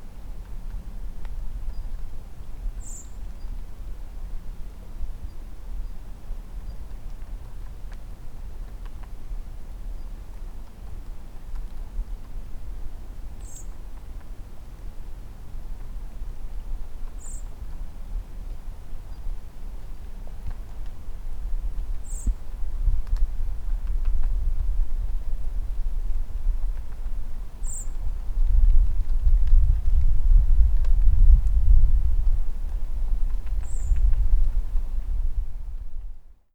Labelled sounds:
Common Blackbird (Turdus merula)
- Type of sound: call